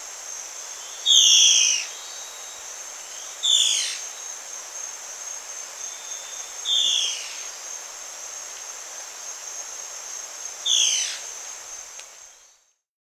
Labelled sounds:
Black-spotted Bare-eye (Phlegopsis nigromaculata)
- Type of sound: call